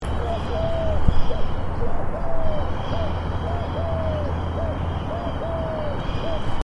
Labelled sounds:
Eurasian Collared Dove (Streptopelia decaocto)
- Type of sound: song
- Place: Park and Cherry streets, Fort Collins, Larimer Cty, Colorado, United States
- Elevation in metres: 1500
- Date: 2012-04-10 07:10
- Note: A brief cut of the typical cooing sequence, with distant morning rush-hour traffic